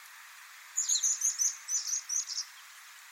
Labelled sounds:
Meadow Pipit (Anthus pratensis)
- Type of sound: flight call
- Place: Estuário do Âncora, Caminha, Viana do Castelo, Portugal
- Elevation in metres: 0
- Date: 2021-12-12 09:36